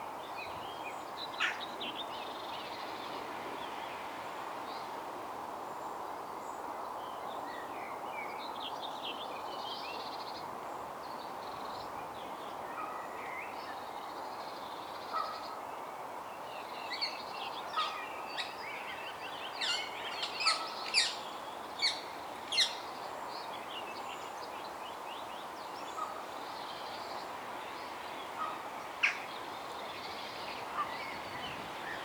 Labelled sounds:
Rose-ringed Parakeet (Psittacula krameri)
- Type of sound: call